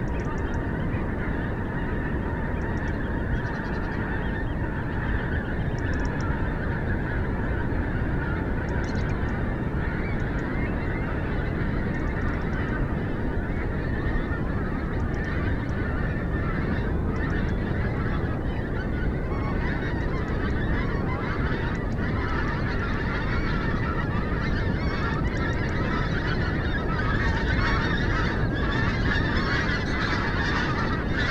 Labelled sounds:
Pink-footed Goose (Anser brachyrhynchus)